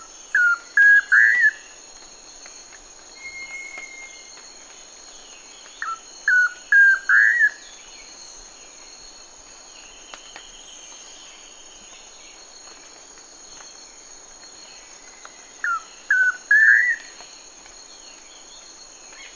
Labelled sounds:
Choco Poorwill (Nyctiphrynus rosenbergi)
- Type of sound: song